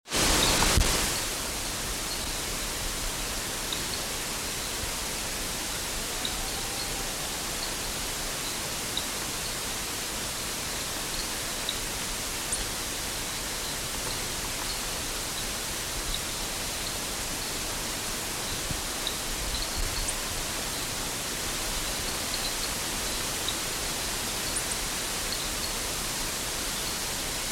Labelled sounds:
Blue-and-black Tanager (Tangara vassorii)
- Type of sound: call
- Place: Hacienda Las Cruces, Colombia
- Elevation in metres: 2800
- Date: 1998-06-20